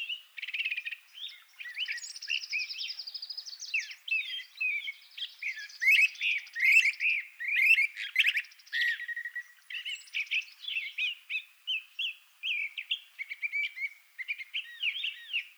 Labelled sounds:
Crissal Thrasher (Toxostoma crissale)
- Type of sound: song